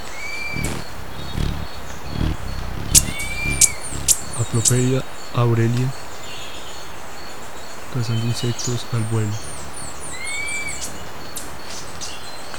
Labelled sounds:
Greenish Puffleg (Haplophaedia aureliae)
- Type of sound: call, flight call
- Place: Colombia Parque Regional Barbas-Bremen, Filandia, Quindio. Sector Bremen-La Popa, Colombia
- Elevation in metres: 1800
- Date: 2007-11-04 08:50